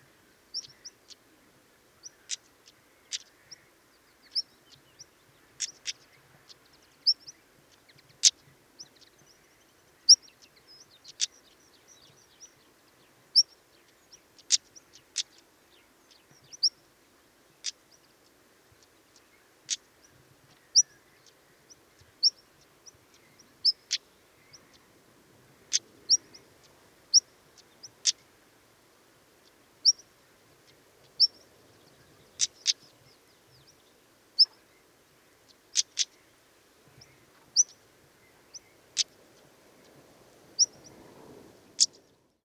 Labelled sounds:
European Stonechat (Saxicola rubicola)
- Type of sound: call